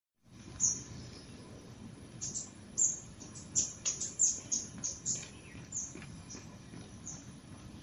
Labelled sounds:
Scarlet-backed Flowerpecker (Dicaeum cruentatum)
- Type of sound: call
- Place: Xishuangbanna Daizuzizhizhou, Yunnan Sheng, China
- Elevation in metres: 550
- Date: 2018-11-18 17:00
- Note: a pair of birds calling